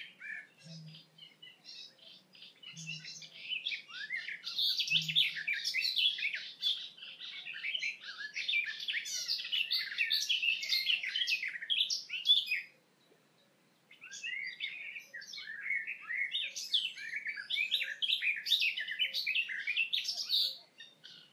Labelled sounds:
Garden Warbler (Sylvia borin)
- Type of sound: song